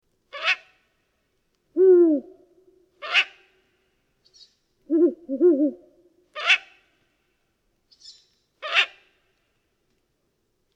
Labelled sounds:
Ural Owl (Strix uralensis)
- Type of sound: alarm call, begging call, call, duet
- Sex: female
- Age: adult, nestling
- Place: Edsta, Hudiksvall County, Gävleborgs län, Sweden
- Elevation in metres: 60
- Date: 2021-05-22 00:05
- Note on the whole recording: Pair + chicks in slight rain. Telinga Pro X + Zoom H1n